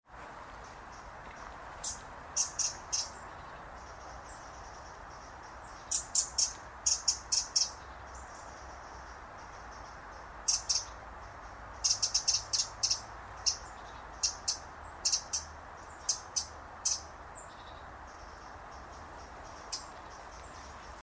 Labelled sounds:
Eurasian Wren (Troglodytes troglodytes)
- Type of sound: call
- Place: Genneper Parken, Eindhoven, Noord-Brabant, Netherlands
- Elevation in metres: 20
- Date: 2018-09-12 17:24